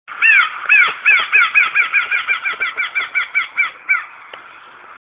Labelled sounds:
Grey-hooded Flycatcher (Mionectes rufiventris)
- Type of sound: song
- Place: Embrapa Soja, Londrina - PR, Brazil
- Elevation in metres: 600
- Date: 2008-11-23 11:10